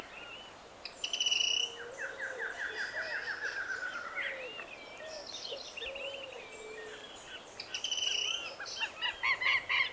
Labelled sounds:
Pearly-vented Tody-Tyrant (Hemitriccus margaritaceiventer)
- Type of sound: call, song
- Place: Marília, Marília, São Paulo, Brazil
- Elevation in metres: 480
- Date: 2018-09-05 09:00